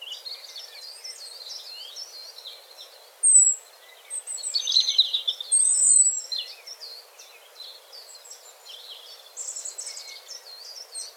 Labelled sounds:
European Robin (Erithacus rubecula)